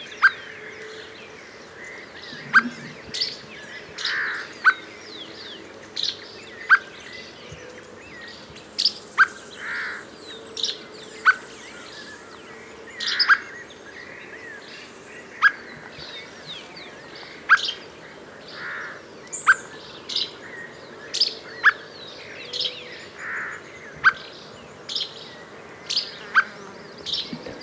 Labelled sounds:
Creamy-bellied Thrush (Turdus amaurochalinus)
- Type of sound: call